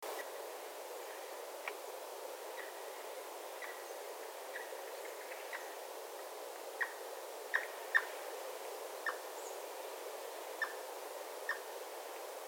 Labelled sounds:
Grey-headed Woodpecker (Picus canus)
- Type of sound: call
- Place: augsburg-siebentischwald-ehem. behringer hof, Germany
- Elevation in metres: 500
- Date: 2016-10-12 09:00
- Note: "soft kjuk call" -- in mixed forest -- this "sound was trapped-session" ...i tried to record "flight calls" -- i fastend some days, for this my 'sennheisser ME 67' >upright < 4 m high.. in a snag-tree. -- all other "non-flight-call" birds were perched also very close to the recorder